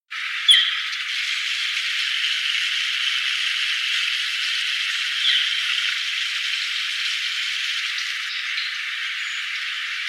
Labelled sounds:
Northern Flicker (Colaptes auratus)
- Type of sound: call
- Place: Mesa El Campanero, Yécora, Sonora, Mexico
- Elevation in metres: 2100
- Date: 2015-08-14 12:30